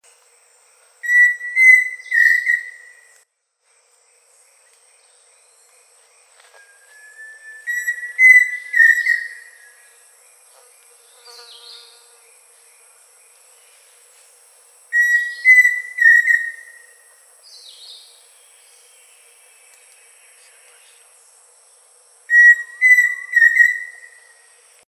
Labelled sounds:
Pheasant Cuckoo (Dromococcyx phasianellus)
- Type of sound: song
- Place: Pipeline Road, Colon, Panama
- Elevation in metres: 150
- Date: 2010-04-24 08:00